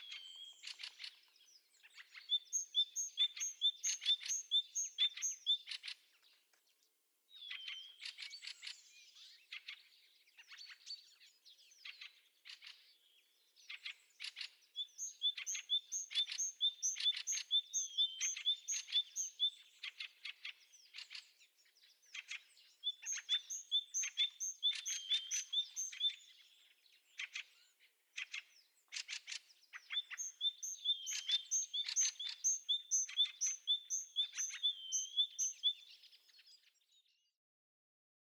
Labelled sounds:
Great Tit (Parus major)
- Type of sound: song